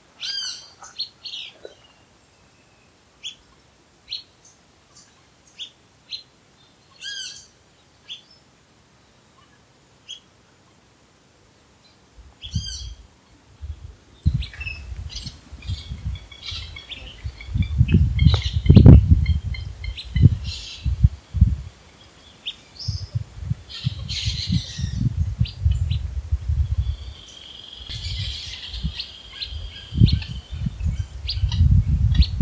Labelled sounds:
Willow Flycatcher (Empidonax traillii)
- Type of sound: call, song
- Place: Corredores, Provincia de Puntarenas, Costa Rica
- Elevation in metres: 10
- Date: 2020-11-13 10:30